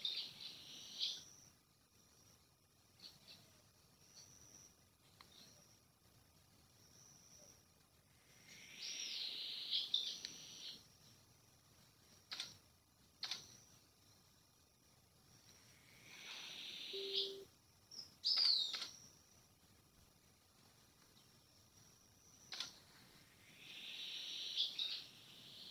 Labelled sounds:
Yapacana Antbird (Aprositornis disjuncta)
- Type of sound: song